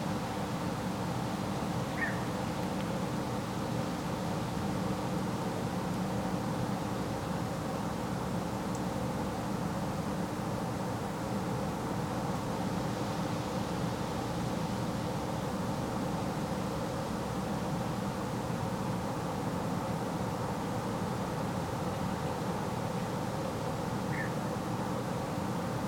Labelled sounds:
Little Bittern (Ixobrychus minutus)
- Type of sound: nocturnal flight call